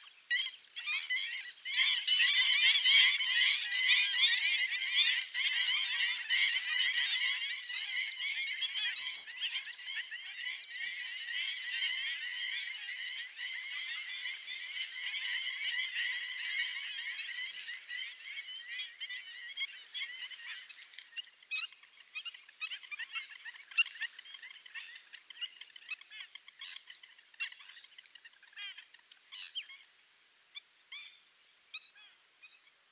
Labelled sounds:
Black-winged Stilt (Himantopus himantopus)
- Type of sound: call